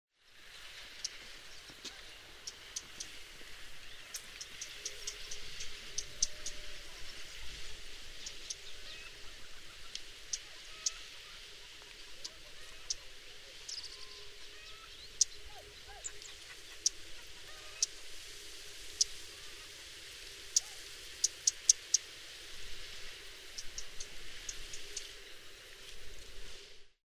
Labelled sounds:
Foxy Cisticola (Cisticola troglodytes)
- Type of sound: call
- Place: Marsh east of Soroti, Uganda
- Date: 2022-06-14 17:00
- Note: Quite windy